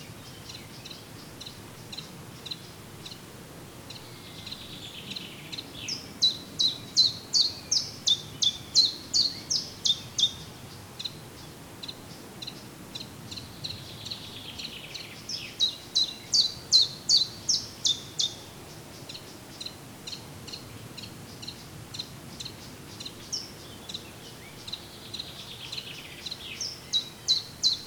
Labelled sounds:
Common Chiffchaff (Phylloscopus collybita)
- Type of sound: song